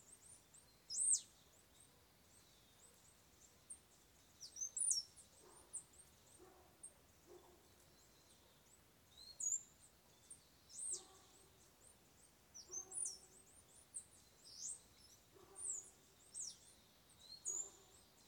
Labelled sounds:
Grey-browed Brushfinch (Arremon assimilis)
- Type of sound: song